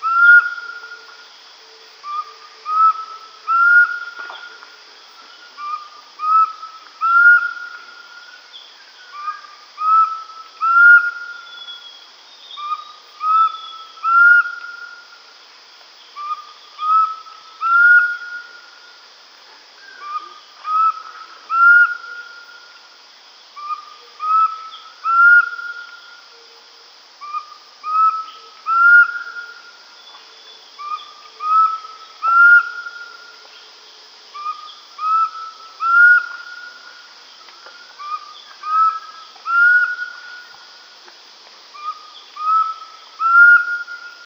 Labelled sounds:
Black Cuckoo (Cuculus clamosus)
- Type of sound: song